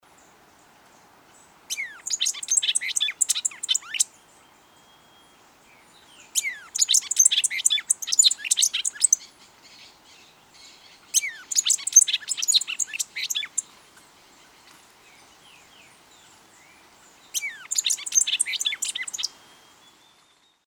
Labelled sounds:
Green-chinned Euphonia (Euphonia chalybea)
- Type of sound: song
- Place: Serra dos Orgaos National Park. Teresopolis, Brazil
- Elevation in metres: 1500
- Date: 2002-09-12 09:32
- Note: Further song by one of the same birds. Natural